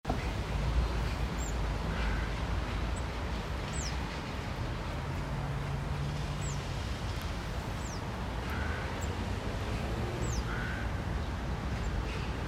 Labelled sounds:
Goldcrest (Regulus regulus)
- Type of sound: call
- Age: adult
- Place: Aktepe Parkı, Turkey
- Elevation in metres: 800
- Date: 2023-03-28 17:00
- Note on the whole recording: A small city park with mature red pine trees. An individual feeding on inner branches just after a heavy rain